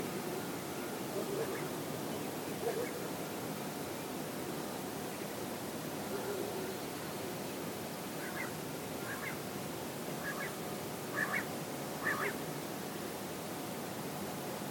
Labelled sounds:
Common Quail (Coturnix coturnix)
- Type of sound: nocturnal flight call
- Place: Solsonès (near Solsona), Lleida, Catalunya, Spain
- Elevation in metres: 700
- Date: 2021-05-08 00:30